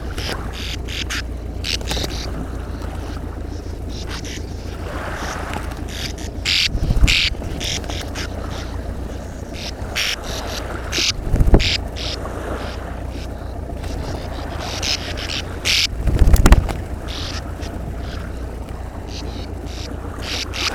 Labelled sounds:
Sand Martin (Riparia riparia)